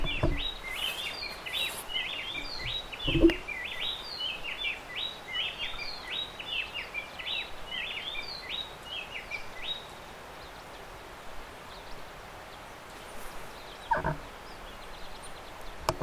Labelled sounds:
Grey-breasted Wood Wren (Henicorhina leucophrys)
- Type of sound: song
- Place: Reserva Guaquira, Vereda Pueblo Nuevo, Ubaque, Cundinamarca, Colombia
- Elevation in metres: 2800
- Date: 2017-03-20 06:00
- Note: One individual heard on forest interior near the creek. Recording distance was 8 meters. Different individual from XC360853